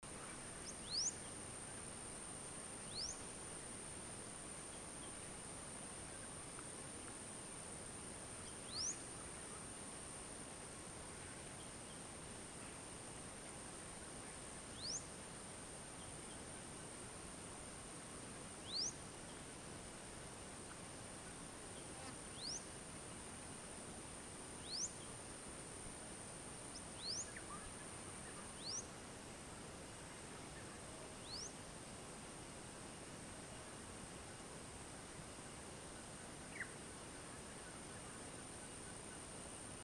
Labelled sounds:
Yellow-chinned Sunbird (Anthreptes rectirostris)
- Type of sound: call
- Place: Cavalla Forest, Grand Gedeh, Liberia
- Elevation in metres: 240
- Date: 2013-02-24 16:20
- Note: To me, this is the most distinctive call of this species. .WAV file available